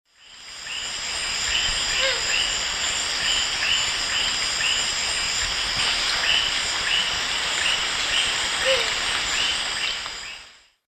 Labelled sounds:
Plum-throated Cotinga (Cotinga maynana)
- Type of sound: call
- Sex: female
- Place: Sucumbíos: Imuyacocha (Lagartococha), Ecuador
- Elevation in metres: 190